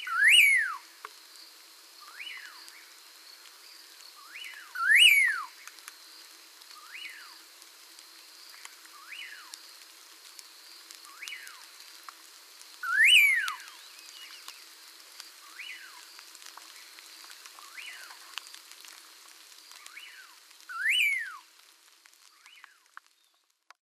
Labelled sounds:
Pauraque (Nyctidromus albicollis)
- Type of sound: song